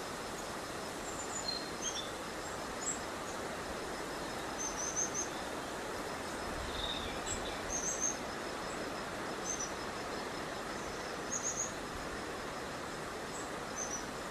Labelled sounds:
European Crested Tit (Lophophanes cristatus)
- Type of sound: begging call